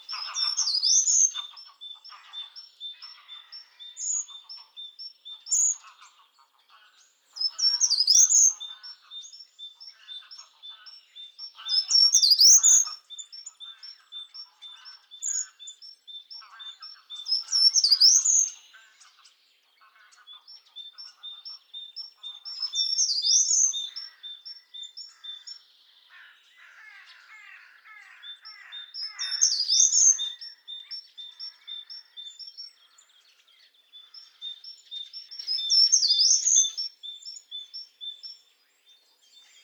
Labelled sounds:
Short-toed Treecreeper (Certhia brachydactyla)
- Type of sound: call, dawn song, song
- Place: Egelsee, near Hofstetten, Landsberg/Lech, Oberbayern, Bayern, Germany
- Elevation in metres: 650
- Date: 2016-03-20 05:57